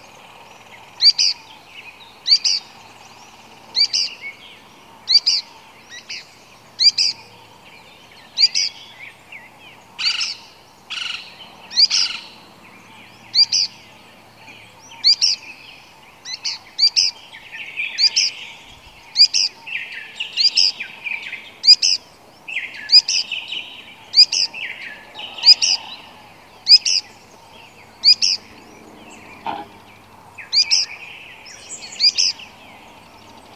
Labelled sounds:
Pale-breasted Spinetail (Synallaxis albescens)